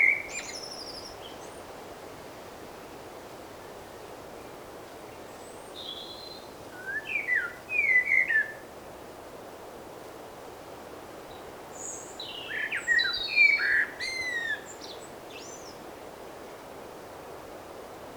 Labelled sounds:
Common Blackbird (Turdus merula)
- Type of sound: song